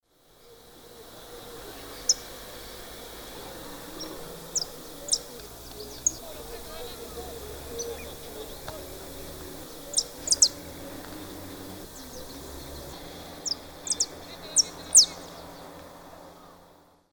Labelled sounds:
Saffron Finch (Sicalis flaveola)
- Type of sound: calls, subsong
- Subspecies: valida
- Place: Loja: 2 km SW Catamayo (La Toma), Ecuador
- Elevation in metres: 1530